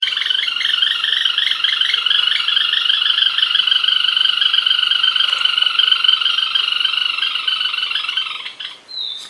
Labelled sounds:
Plain-brown Woodcreeper (Dendrocincla fuliginosa)
- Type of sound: song
- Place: Araguaína, State of Tocantins Campus UFT, Brazil
- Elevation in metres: 260
- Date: 2019-07-18 6:30